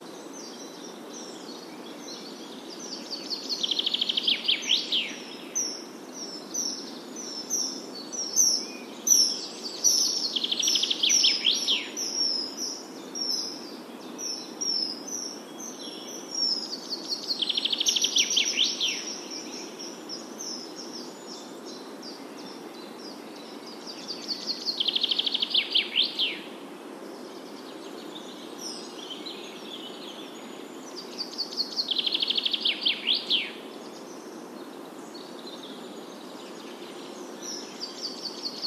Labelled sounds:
Common Kingfisher (Alcedo atthis)
- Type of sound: call, flight call
- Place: Siebentischwald, Augsburg, Bavarian Swabia, Bavaria, Germany
- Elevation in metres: 500
- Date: 2014-05-21 07:30
- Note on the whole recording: in mixed forest 40 m beneath a creek- sound was trapped